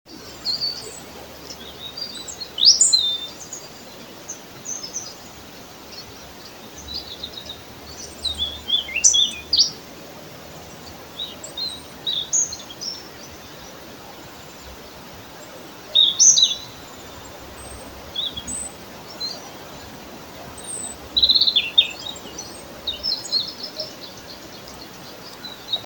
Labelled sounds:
European Robin (Erithacus rubecula)
- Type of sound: song
- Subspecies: marionae
- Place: Jardín Botánico Viera y Clavijo, Gran Canaria, Spain
- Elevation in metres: 260
- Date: 2022-12-09 09:30